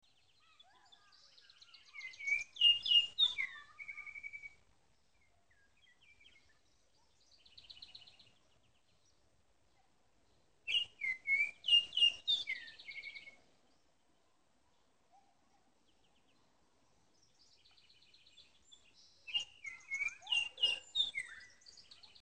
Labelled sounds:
Baltimore Oriole (Icterus galbula)
- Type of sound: song
- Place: Stanley (near Plum Coulee), Division No. 3, Manitoba, Canada
- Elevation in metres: 280
- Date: 2016-05-29 15:00
- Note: Sound recording was not modified in any way. Bird was not seen, only heard. The bird was heard in the prairies in Canada